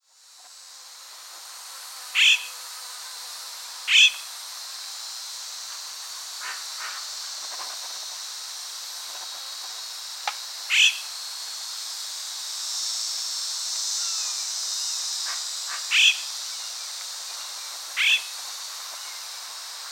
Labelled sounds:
Florida Scrub Jay (Aphelocoma coerulescens)
- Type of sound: call
- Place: Scrub Ridge Trail, Merritt Island NWR, Brevard County, Florida, United States
- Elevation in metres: 0
- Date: 2015-08-26 11:30
- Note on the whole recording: Significant interference from cicadas and mosquitoes